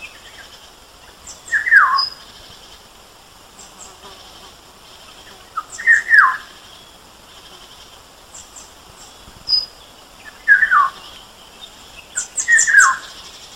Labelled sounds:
Eurasian Golden Oriole (Oriolus oriolus)
- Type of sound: song